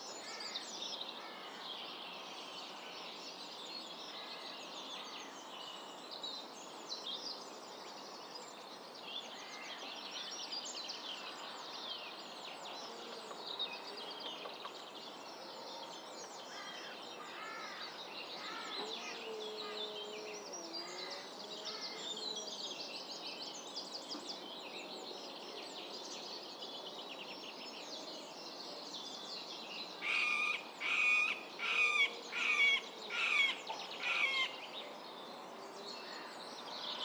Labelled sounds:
Middle Spotted Woodpecker (Dendrocoptes medius)
- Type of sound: song